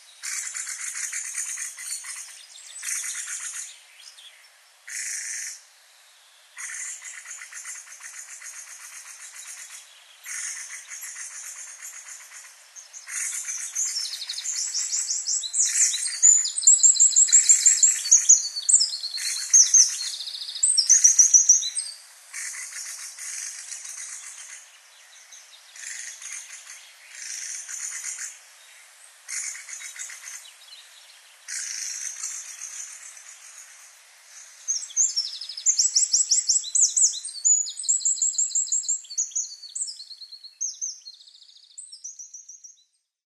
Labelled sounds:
Mistle Thrush (Turdus viscivorus)
- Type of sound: alarm call